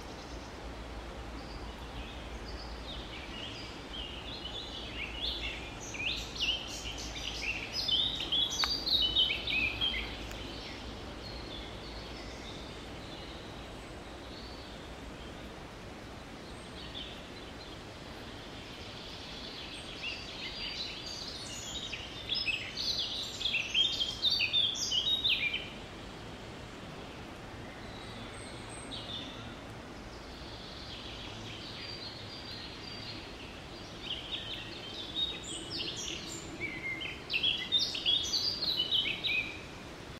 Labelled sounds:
Eurasian Blackcap (Sylvia atricapilla)
- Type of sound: song